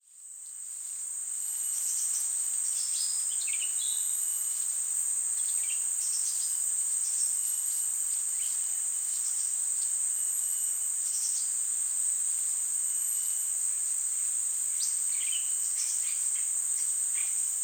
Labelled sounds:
Javan Leafbird (Chloropsis cochinchinensis)
- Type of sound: call, subsong
- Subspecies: moluccensis
- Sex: male
- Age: adult
- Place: Dairy Farm Nature Park, Singapore
- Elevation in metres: 50
- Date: 2021-10-25 09:30